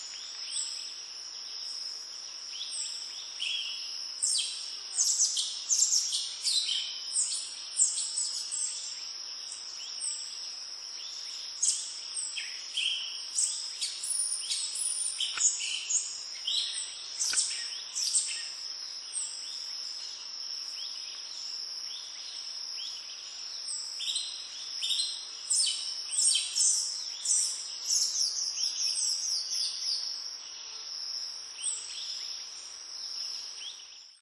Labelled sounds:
Yellow-legged Thrush (Turdus flavipes)
- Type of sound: song